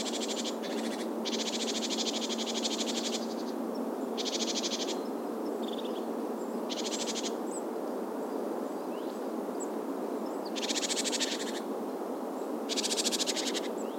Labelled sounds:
Great Tit (Parus major)
- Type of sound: call